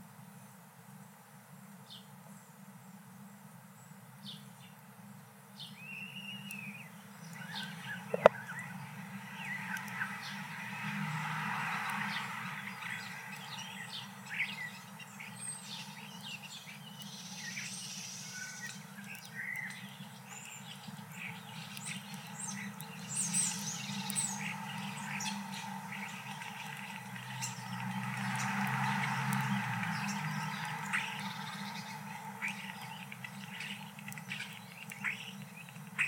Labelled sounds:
Common Starling (Sturnus vulgaris)